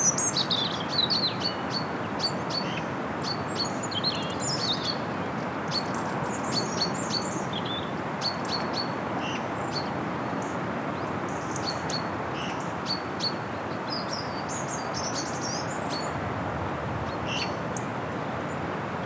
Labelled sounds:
Common Chaffinch (Fringilla coelebs)
- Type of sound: song
- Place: Vila Nova de Cacela (near Tavira), Vila Real de Santo António, Faro, Portugal
- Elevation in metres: 0
- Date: 2019-10-27 07:42